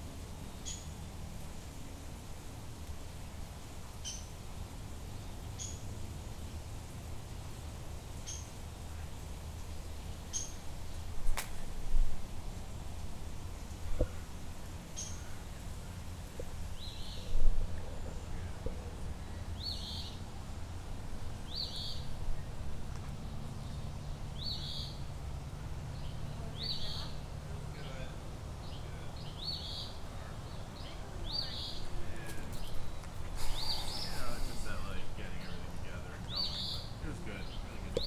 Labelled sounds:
Eastern Phoebe (Sayornis phoebe)